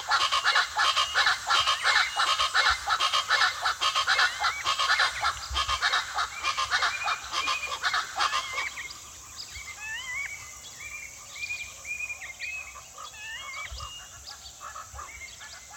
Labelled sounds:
Little Chachalaca (Ortalis motmot)